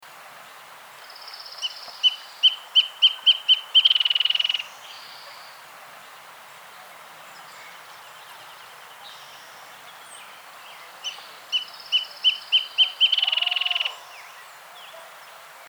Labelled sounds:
Wrentit (Chamaea fasciata)
- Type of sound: song
- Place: Big Santa Anita Canyon, San Gabriel Mountains, Los Angeles County, California, United States
- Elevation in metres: 600
- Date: 2015-05-22 18:05
- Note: Presumably same individual as XC408459